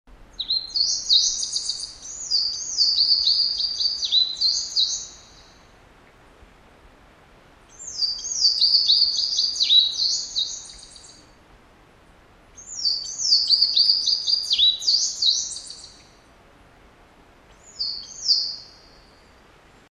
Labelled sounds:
Choco Brushfinch (Atlapetes crassus)
- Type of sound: song
- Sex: male
- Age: adult
- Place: Mindo, Pichincha, Ecuador
- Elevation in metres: 2050
- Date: 2020-02-09 08:00